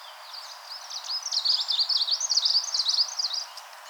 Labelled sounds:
Two-barred Warbler (Phylloscopus plumbeitarsus)
- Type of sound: song
- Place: Baikal Ringing Station, Tankhoy, Irkutsk, Russian Federation
- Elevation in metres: 440
- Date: 2018-06-06 12:40